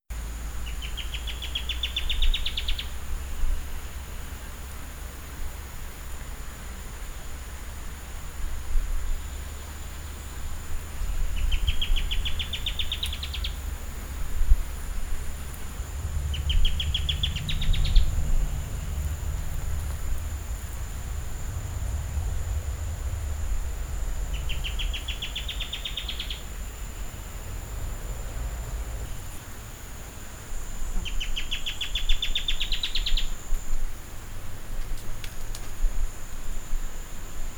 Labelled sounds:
Pacific Antwren (Myrmotherula pacifica)
- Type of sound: song
- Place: Rio Carti, Guna Yala, Panama
- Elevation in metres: 10
- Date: 2017-09-19 08:10
- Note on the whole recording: Antwren was singing out if view in thick brush. Recording was normalized to -3 dB